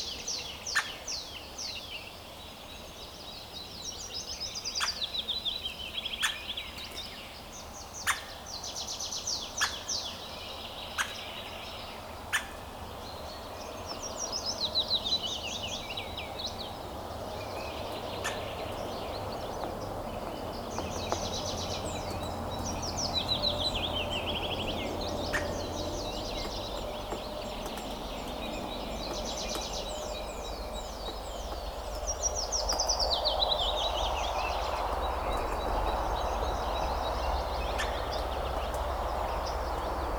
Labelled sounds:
White-backed Woodpecker (Dendrocopos leucotos)
- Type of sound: call